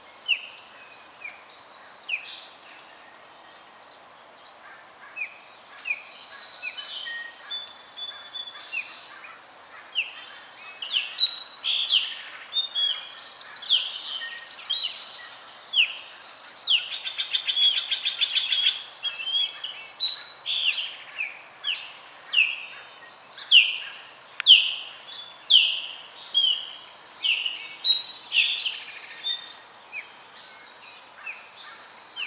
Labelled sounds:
Western Osprey (Pandion haliaetus)